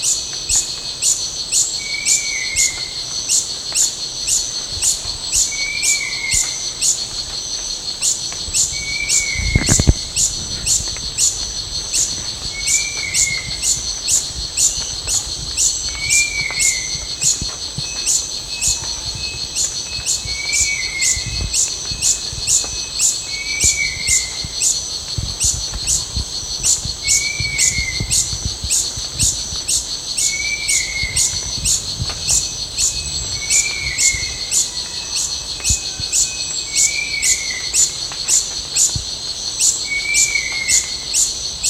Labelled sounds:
Long-billed Hermit (Phaethornis longirostris)
- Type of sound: song